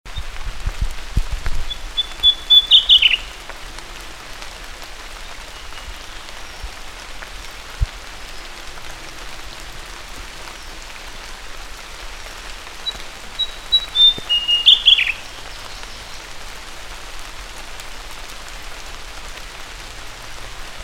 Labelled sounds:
Grey-bellied Tesia (Tesia cyaniventer)
- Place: Nobding, Bhutan
- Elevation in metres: 2800
- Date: 2010-01-05